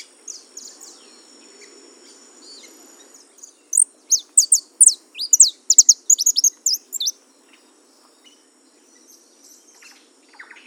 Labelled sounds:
Saffron Finch (Sicalis flaveola)
- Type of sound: dawn song